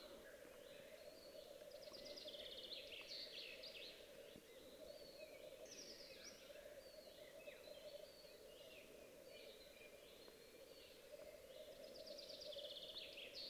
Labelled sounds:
Great Spotted Woodpecker (Dendrocopos major)
- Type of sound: drumming